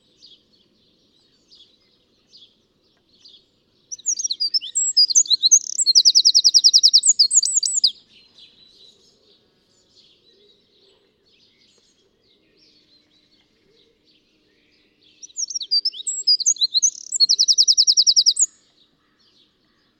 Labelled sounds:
Eurasian Wren (Troglodytes troglodytes)
- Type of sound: song
- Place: Wageningen, Wageningen, Gelderland, Netherlands
- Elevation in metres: 10
- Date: 2016-06-12 05:30